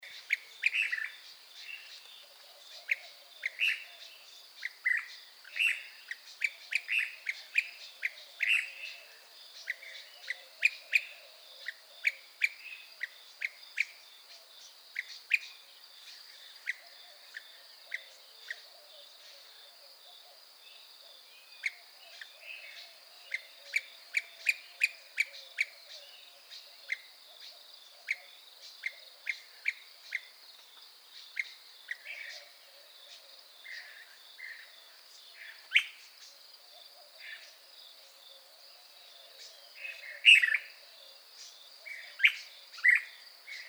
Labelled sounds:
Brown-crested Flycatcher (Myiarchus tyrannulus)
- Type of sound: call, duet, song
- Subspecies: magister
- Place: Portal, Arizona, United States
- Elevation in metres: 1400
- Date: 2012-06-27 05:32